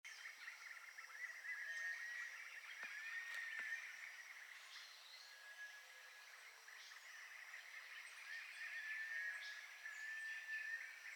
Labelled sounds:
Western Striolated Puffbird (Nystalus obamai)
- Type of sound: call
- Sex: female, male
- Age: adult
- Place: below Sadiri Lodge, Bolivia
- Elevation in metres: 500
- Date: 2023-11-05 07:46
- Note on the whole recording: interval shortened at 1:49; not seen vocalizing, but seen at this spot